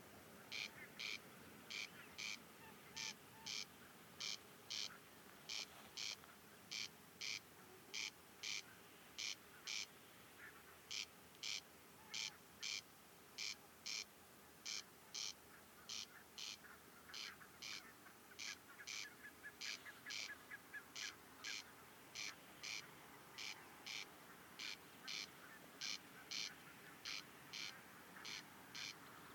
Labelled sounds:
Corn Crake (Crex crex)
- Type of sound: song
- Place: Ooltgensplaat, Goeree-Overflakkee, Zuid-Holland, Netherlands
- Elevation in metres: 0
- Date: 2020-05-26 23:33